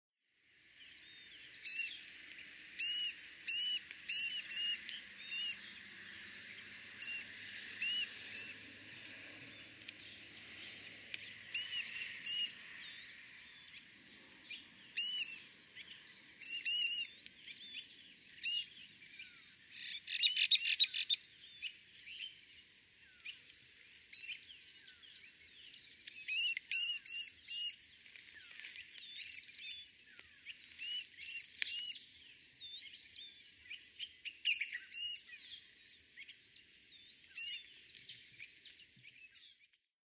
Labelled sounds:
Tawny-flanked Prinia (Prinia subflava)
- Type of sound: call
- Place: Tamboti Bush Lodge, Dinokeng Game Reserve, Pretoria, South Africa
- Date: 2013-02-02 05:30